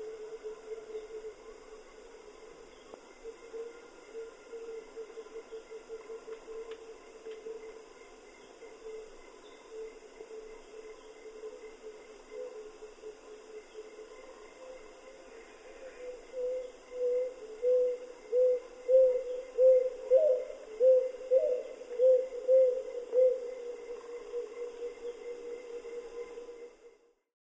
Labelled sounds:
Narina Trogon (Apaloderma narina)